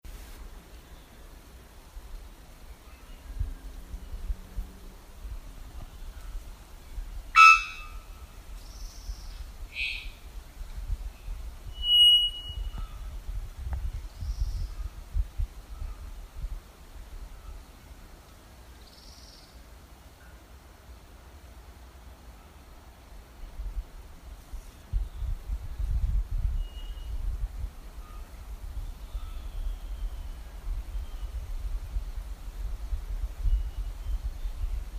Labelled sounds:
Three-wattled Bellbird (Procnias tricarunculatus)
- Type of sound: song
- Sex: male
- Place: Children's Eternal Rain Forest Bajo del Tigre, Costa Rica
- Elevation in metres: 1400
- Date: 2016-07-31 11:30
- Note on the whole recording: Costa Rican dialect. Singing from a perch in the mid canopy about 50ft from me. Probably 3 to 4 other Bellbirds countersinging in the vicinity, some can be heard in the background. Alternated singing with preening. Sometimes singing was directed in my direction, other times it would face the opposite way and sing. Adult male plumage